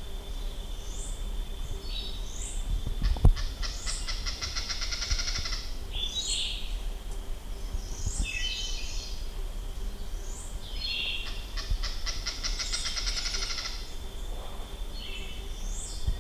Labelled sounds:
Lineated Foliage-gleaner (Syndactyla subalaris)